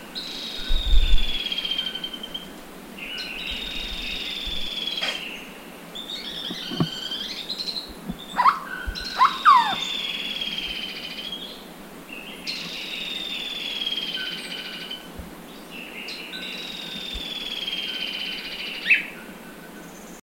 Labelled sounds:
Rufous-breasted Leaftosser (Sclerurus scansor)
- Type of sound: song